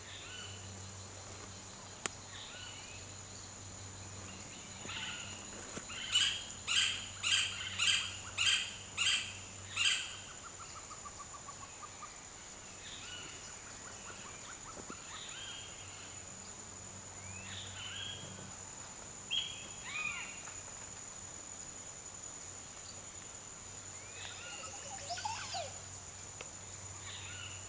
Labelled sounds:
Black-cheeked Woodpecker (Melanerpes pucherani)
- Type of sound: call
- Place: Area of Selva Bananito lodge, Limón, Costa Rica
- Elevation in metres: 100
- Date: 2018-03-10 10:30